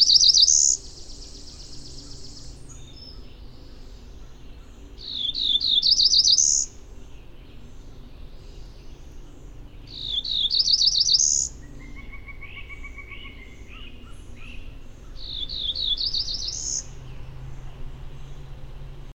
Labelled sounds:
Cerulean Warbler (Setophaga cerulea)
- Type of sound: song